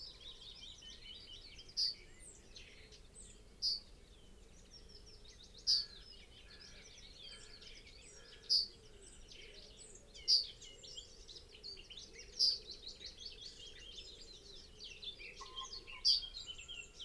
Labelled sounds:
Yellowhammer (Emberiza citrinella)
- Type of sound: call
- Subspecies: citrinella
- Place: Ryedale District (near West Lutton), North Yorkshire, England, United Kingdom
- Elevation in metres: 100
- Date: 2019-04-20 05:49
- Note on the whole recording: Yellowhammer call ... not filtered ... lavalier mics clipped to bush ... background noise ... edited from extended recording